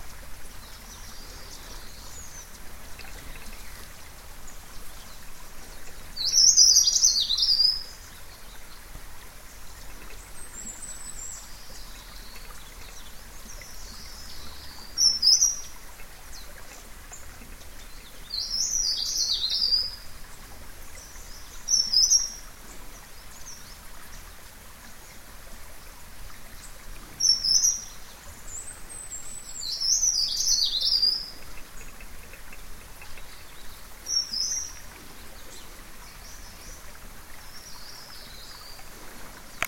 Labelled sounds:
Scaly-breasted Cupwing (Pnoepyga albiventer)
- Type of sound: song